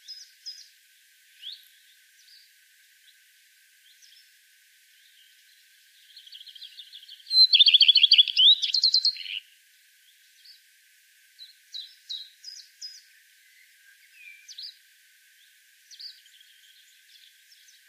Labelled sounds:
Common Redstart (Phoenicurus phoenicurus)